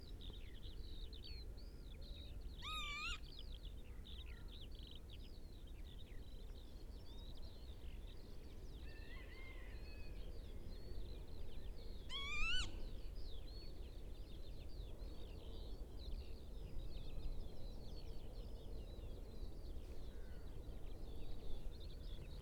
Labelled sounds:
Northern Lapwing (Vanellus vanellus)
- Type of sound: call
- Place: Ryedale District (near West Heslerton), North Yorkshire, England, United Kingdom
- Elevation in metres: 160
- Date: 2016-07-13 06:47